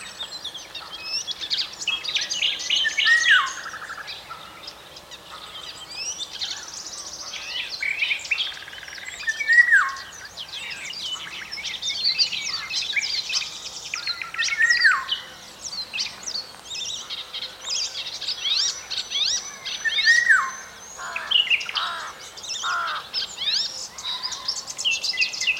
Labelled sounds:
Eurasian Golden Oriole (Oriolus oriolus)
- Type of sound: song
- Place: Gemeinde Illmitz (near Illmitz), Neusiedl am See, Burgenland, Austria
- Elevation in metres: 120
- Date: 2018-04-23 08:00